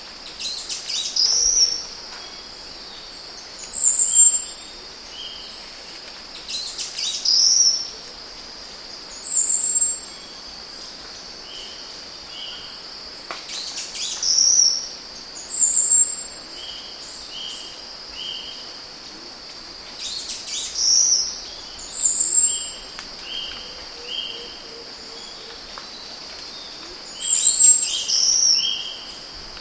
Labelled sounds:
Sulawesi Bush Warbler (Locustella castanea)
- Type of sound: song
- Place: Gunung Ambang, Sulawesi, Indonesia
- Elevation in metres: 1300
- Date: 2013-09-24 08:00